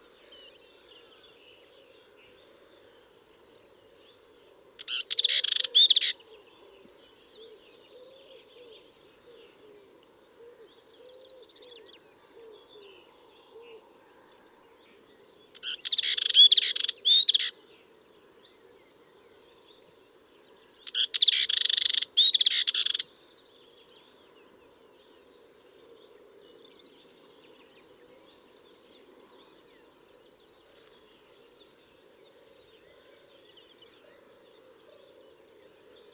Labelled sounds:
Dartford Warbler (Curruca undata)
- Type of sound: song